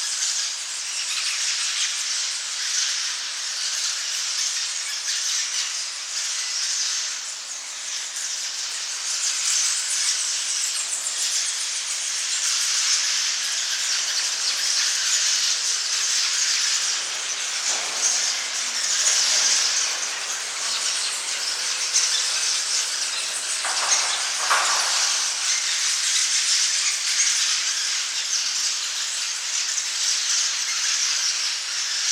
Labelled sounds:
Plume-toed Swiftlet (Collocalia affinis)